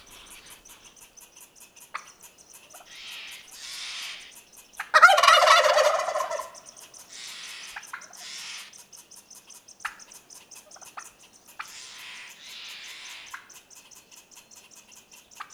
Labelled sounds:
Wild Turkey (Meleagris gallopavo)